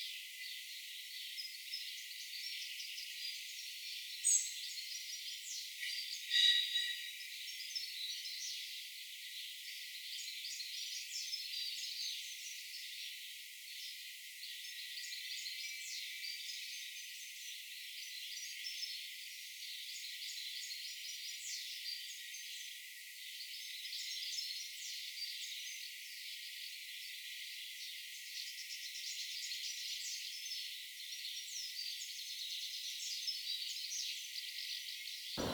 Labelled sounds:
European Goldfinch (Carduelis carduelis)
- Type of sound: song